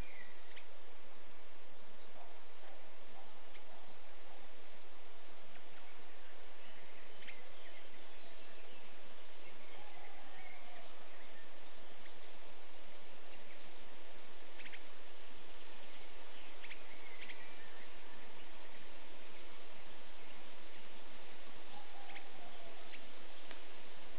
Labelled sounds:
Eurasian Blackcap (Sylvia atricapilla)
- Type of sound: song